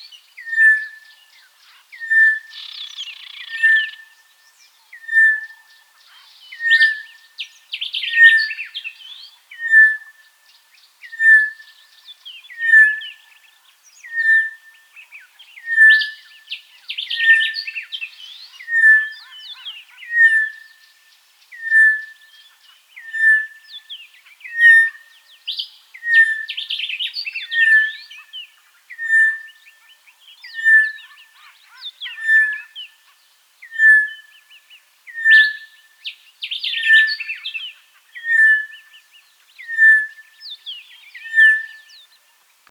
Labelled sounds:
Southern Boubou (Laniarius ferrugineus)
- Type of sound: call